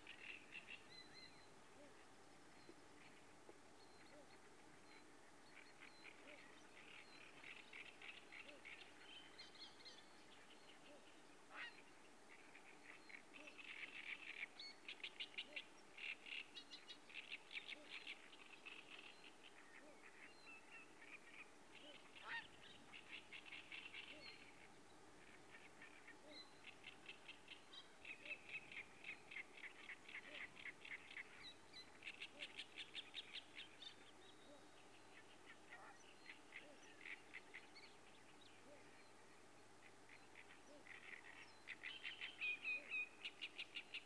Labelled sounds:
Great Reed Warbler (Acrocephalus arundinaceus)
- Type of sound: song